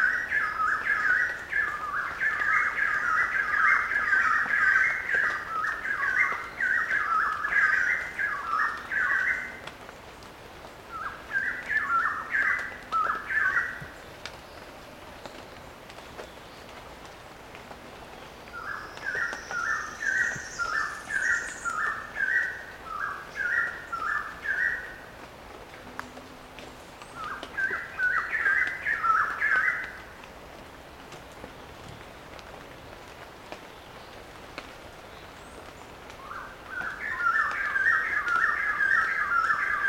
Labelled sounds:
Chestnut Wood Quail (Odontophorus hyperythrus)
- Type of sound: song